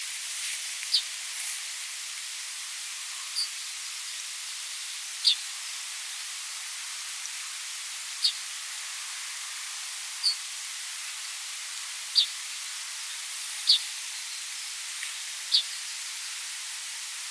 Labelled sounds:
Yellowhammer (Emberiza citrinella)
- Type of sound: call
- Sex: male
- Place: Soltau-Fallingbostel (near Schneverdingen), Niedersachsen, Germany
- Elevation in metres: 90
- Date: 2017-07-21 06:00
- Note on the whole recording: two different calls given by a male, one of them sounding similar to an ortolan call